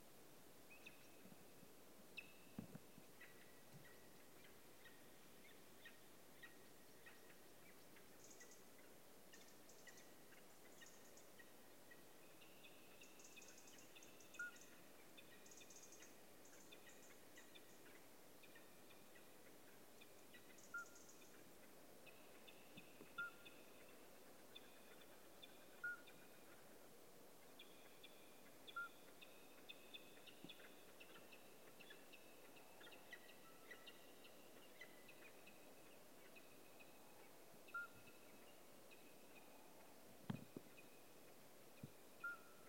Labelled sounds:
Peregrine Falcon (Falco peregrinus)
- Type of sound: call, duet
- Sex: female, male
- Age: adult
- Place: Houn de Laa 64-Arudy, France
- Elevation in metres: 440
- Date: 2021-12-30 18:00
- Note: A bird in flight (male?) lands on a perch on a cliff then 5 minutes later utters contact or call calls. On the recording we hear two individuals (couple?) As well as an Alytes obstetricans